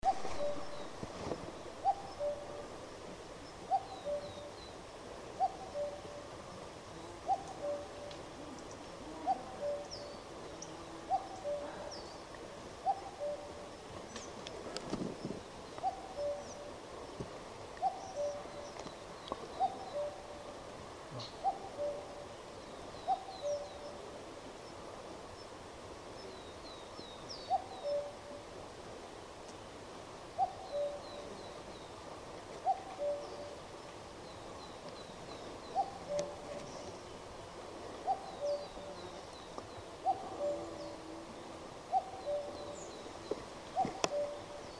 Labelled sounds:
Common Cuckoo (Cuculus canorus)
- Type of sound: call
- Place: Gorkhi Terelj National Park, Erdene, Tov, Mongolia
- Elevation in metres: 1600
- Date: 2018-06-09 10:00